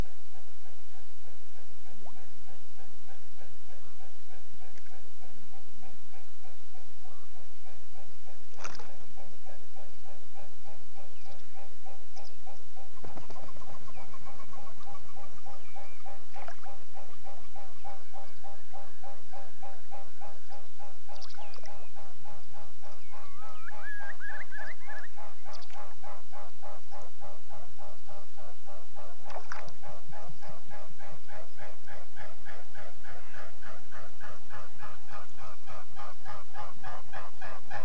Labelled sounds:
Mute Swan (Cygnus olor)
- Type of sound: wingbeats
- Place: Derrynafinnia, County Cork, Ireland
- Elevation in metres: 0
- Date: 2021-07-19 07:00